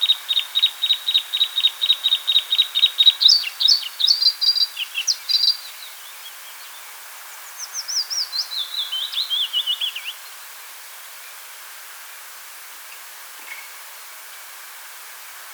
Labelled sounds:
Bluethroat (Luscinia svecica)
- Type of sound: song